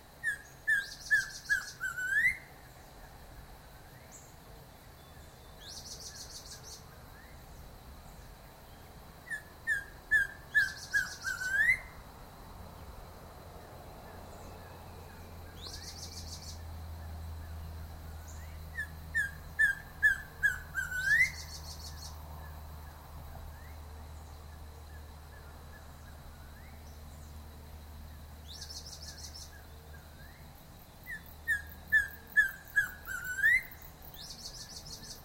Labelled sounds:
Watkins's Antpitta (Grallaria watkinsi)
- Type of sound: song